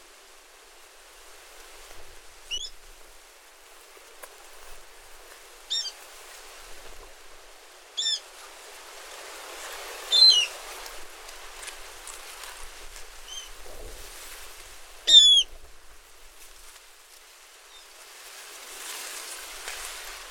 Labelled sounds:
Water Rail (Rallus aquaticus)
- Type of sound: call
- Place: Kampinoski NP, Powiat warszawski zachodni, mazowieckie, Poland
- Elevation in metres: 100
- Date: 2019-05-02 11:45
- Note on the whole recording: windy day, water channel with reeds, second bird in background